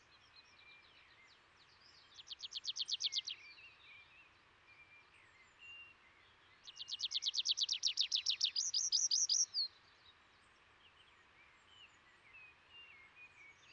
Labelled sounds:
Tree Pipit (Anthus trivialis)
- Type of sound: song